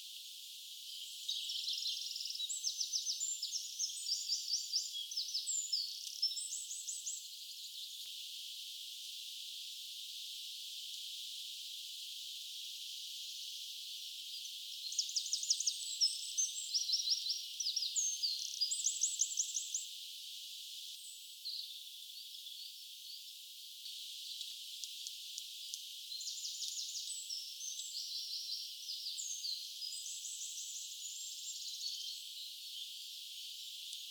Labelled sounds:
Eurasian Wren (Troglodytes troglodytes)
- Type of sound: song